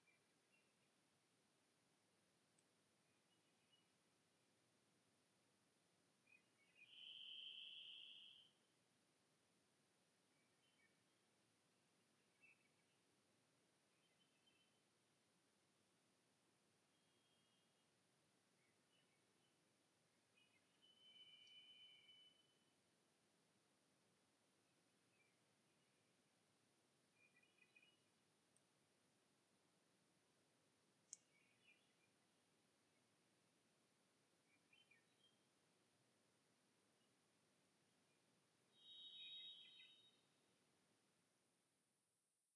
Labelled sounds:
Varied Thrush (Ixoreus naevius)
- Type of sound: song